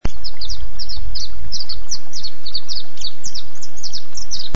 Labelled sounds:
Glossy Flowerpiercer (Diglossa lafresnayii)
- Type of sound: song
- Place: Gualaceao-Limon road, Ecuador
- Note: singing for more than a minute